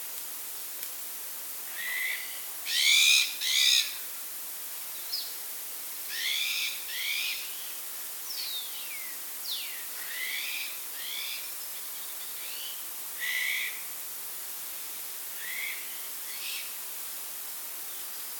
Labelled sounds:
Iberian Magpie (Cyanopica cooki)
- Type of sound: call
- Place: Quinta dos Pinheiros, Lagos, Faro, Portugal
- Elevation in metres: 30
- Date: 2014-08-20 15:20